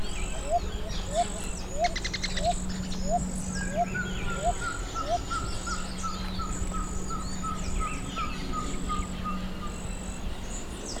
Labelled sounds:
Plain-breasted Ground Dove (Columbina minuta)
- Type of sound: song
- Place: left bank of Rio Uraricuera, just east of BR-174, Roraima, Brazil
- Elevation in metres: 80
- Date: 2017-01-26 07:30